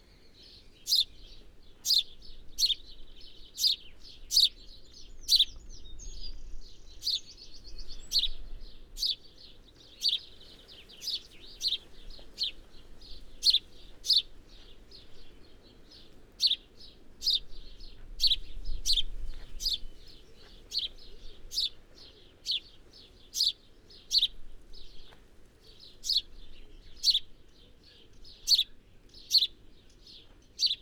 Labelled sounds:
House Sparrow (Passer domesticus)
- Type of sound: song